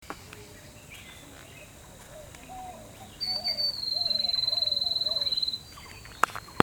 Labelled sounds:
Grey-throated Babbler (Stachyris nigriceps)
- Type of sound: call
- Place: Bazarghat F.V., Karimganj, Assam, India
- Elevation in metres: 50
- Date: 2014-12-21 08:30
- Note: I heard two birds calling to each other from either side of a forest track. Later, one of them briefly appeared from the undergrowth (observed for enough time to identify but not enough to photograph)